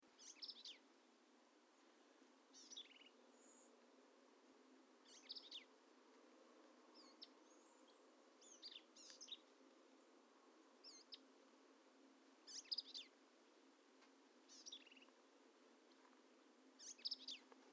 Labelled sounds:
Dwarf Vireo (Vireo nelsoni)
- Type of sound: song
- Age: adult
- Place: Azumbilla, Nicolás Bravo, Puebla, Mexico
- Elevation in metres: 2200
- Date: 2021-12-22 07:30